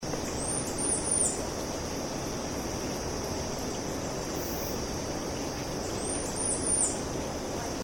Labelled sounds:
Black-headed Brushfinch (Arremon atricapillus)
- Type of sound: song
- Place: Montezuma Peak Road, Pueblo Rico, Risaralda, W Andes - Tatama National Park, Colombia
- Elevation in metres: 1300
- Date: 2012-05-22 18:00